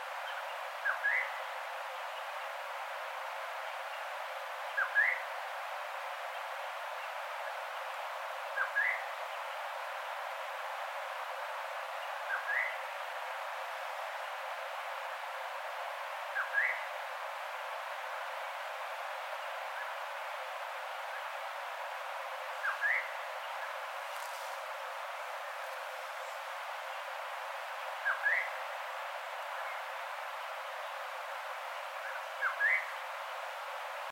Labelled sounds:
Grey-sided Scimitar Babbler (Erythrogenys swinhoei)
- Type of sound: song